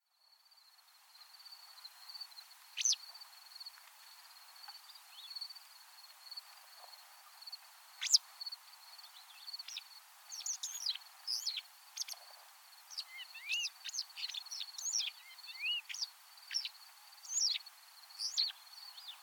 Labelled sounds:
Citrine Wagtail (Motacilla citreola)
- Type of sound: call, song
- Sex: male
- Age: juvenile
- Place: Bir Anzerane road, Morocco
- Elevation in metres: 50
- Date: 2019-02-25 09:30
- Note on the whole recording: Recording equipment: Olympus LS-12 + Sennheiser ME66 High Pass Filter with Audacity